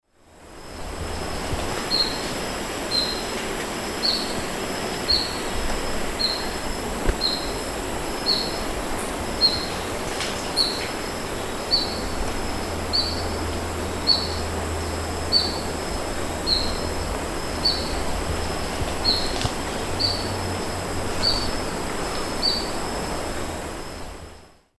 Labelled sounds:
Violet-fronted Brilliant (Heliodoxa leadbeateri)
- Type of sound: song
- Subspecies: sagitta
- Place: Napo: km 11.6 Narupa-Loreto road, Ecuador
- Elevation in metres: 1275